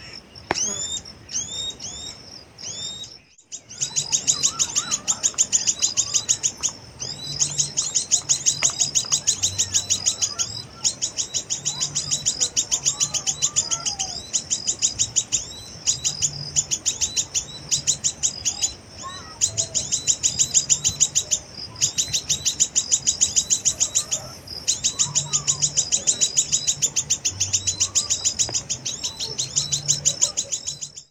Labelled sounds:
Winding Cisticola (Cisticola marginatus)
- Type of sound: alarm call